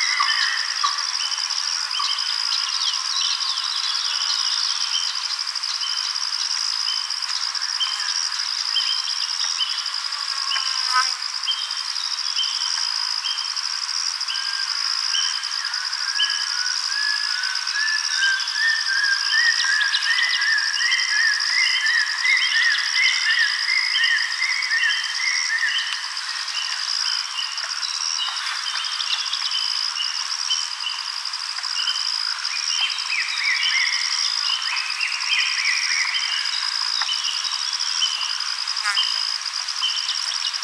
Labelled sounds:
Barred Long-tailed Cuckoo (Cercococcyx montanus)
- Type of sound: song